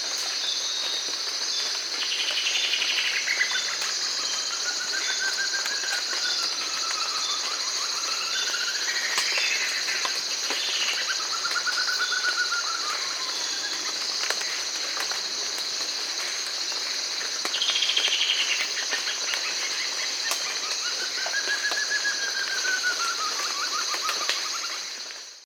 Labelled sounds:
Amazonian Barred Woodcreeper (Dendrocolaptes certhia)
- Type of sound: song